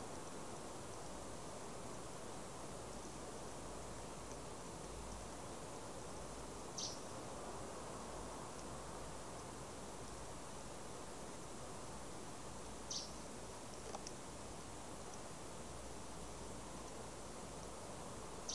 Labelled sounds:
Cetti's Warbler (Cettia cetti)
- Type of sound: song